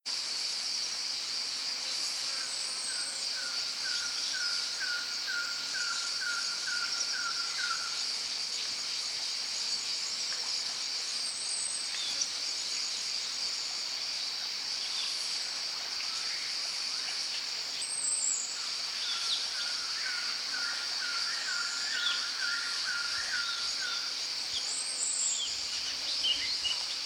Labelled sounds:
Red-headed Trogon (Harpactes erythrocephalus)
- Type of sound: song
- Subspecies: chaseni
- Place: Fraser's Hill, Pahang, Malaysia
- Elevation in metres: 1160
- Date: 1988-03-18 10:00